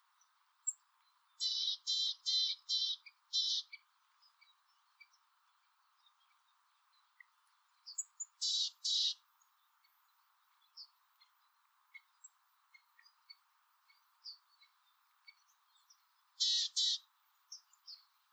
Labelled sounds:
Willow Tit (Poecile montanus)
- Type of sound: call
- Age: adult
- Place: Dahme-Spreewald (near Heidesee), Brandenburg, Germany
- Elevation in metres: 40
- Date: 2020-01-18 09:32